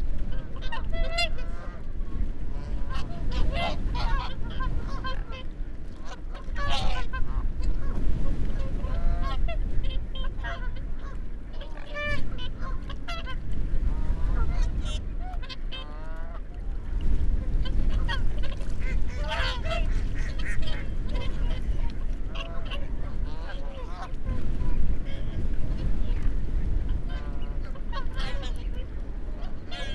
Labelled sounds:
Whooper Swan (Cygnus cygnus)